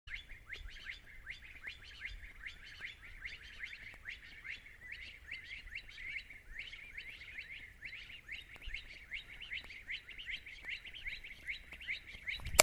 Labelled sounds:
Stone Partridge (Ptilopachus petrosus)
- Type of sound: song
- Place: Shai Hills, Ghana
- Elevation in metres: 97
- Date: 2010-01-24 07:57